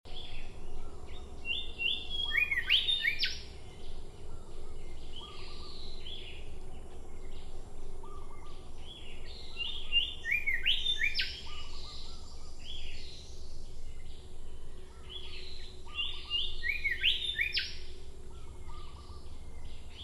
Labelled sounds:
Mangrove Whistler (Pachycephala cinerea)
- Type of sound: song
- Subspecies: cinerea
- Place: Lukut Mangroves, Negri Sembilan, Malaysia
- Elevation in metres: 2
- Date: 2011-05-05 07:30